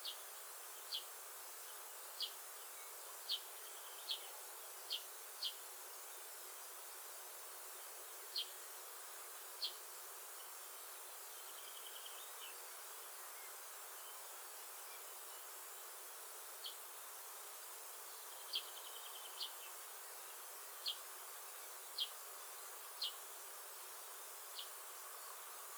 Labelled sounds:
Eurasian Tree Sparrow (Passer montanus)